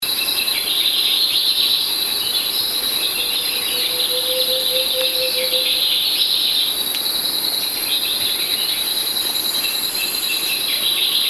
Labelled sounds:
Scaled Antpitta (Grallaria guatimalensis)
- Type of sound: song
- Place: Vallegrande, Departamento de Santa Cruz, Bolivia
- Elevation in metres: 1700
- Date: 2018-02-27 06:45
- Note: just calling a short period in the morning. Is Scaled Antpitta an option?